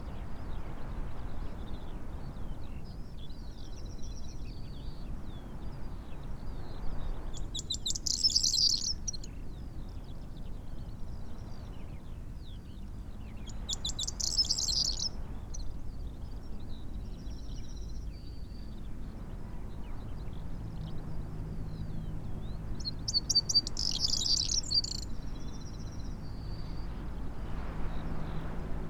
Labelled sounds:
Corn Bunting (Emberiza calandra)